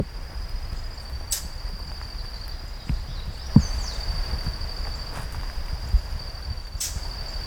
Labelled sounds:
Rufous Gnateater (Conopophaga lineata)
- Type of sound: call
- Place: PP Urugua-i, Misiones, Argentina
- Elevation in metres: 320
- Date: 2019-04-03 09:00